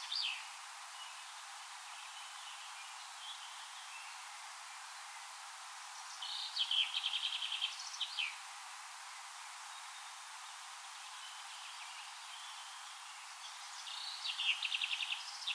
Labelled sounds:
Common Chaffinch (Fringilla coelebs)
- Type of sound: song